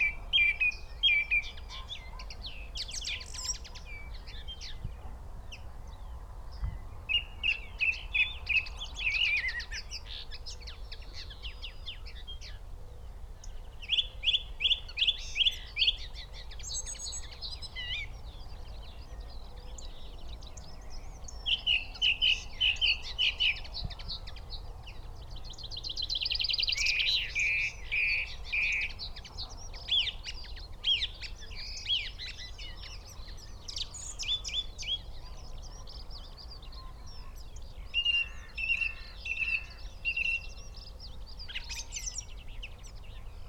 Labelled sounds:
Song Thrush (Turdus philomelos)
- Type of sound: song